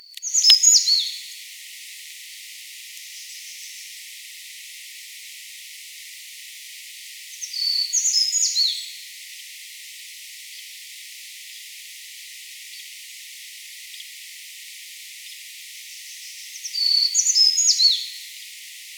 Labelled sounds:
Hermit Warbler (Setophaga occidentalis)
- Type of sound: song
- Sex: male
- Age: adult
- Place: Dora Ridge Road, Dora, Coos County, Oregon, United States
- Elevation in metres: 190
- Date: 2020-05-06
- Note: Recorded with Nikon D3400 DSLR as video. Edited with Audacity & Raven Lite software